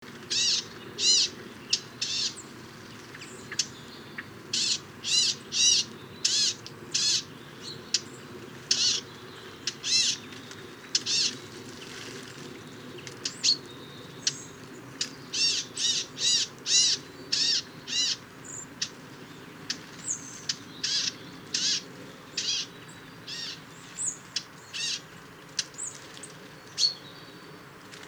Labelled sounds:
Eurasian Blackcap (Sylvia atricapilla)
- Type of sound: alarm call
- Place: Val-Maravel, Drome, Rhone-Alpes, France
- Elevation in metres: 1100
- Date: 2013-11-01 10:00